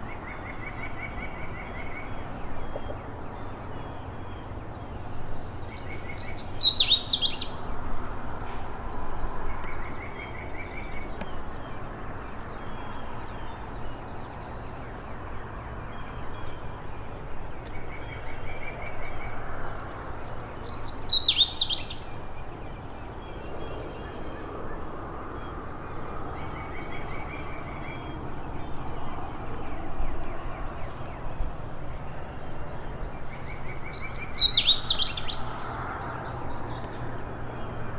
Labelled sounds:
Louisiana Waterthrush (Parkesia motacilla)
- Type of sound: song